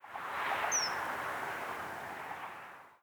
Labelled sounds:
Common Kingfisher (Alcedo atthis)
- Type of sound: flight call
- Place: Gafsa Sud, Gafsa, Tunisia
- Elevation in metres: 150
- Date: 2016-02-11 09:25